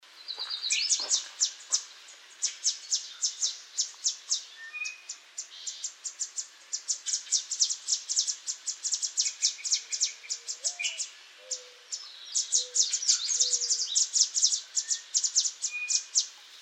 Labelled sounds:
American Yellow Warbler (Setophaga aestiva)
- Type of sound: call
- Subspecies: sonorana
- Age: juvenile
- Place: San Bernardino National Wildlife Refuge, Cochise County, Arizona, United States
- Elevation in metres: 1100
- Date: 2015-05-25 10:14
- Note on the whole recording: calls from a recently-fledged family group